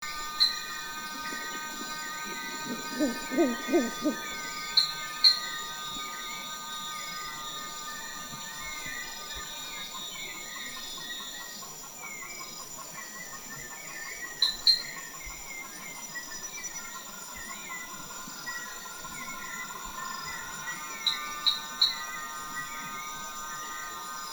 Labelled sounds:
Mottled Owl (Strix virgata)
- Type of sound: song
- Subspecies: superciliaris
- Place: Itanagra, Bahia, Brazil
- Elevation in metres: 50
- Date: 2014-03-26 08:30
- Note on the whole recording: FCF 0822 - Fonoteca Casa da Floresta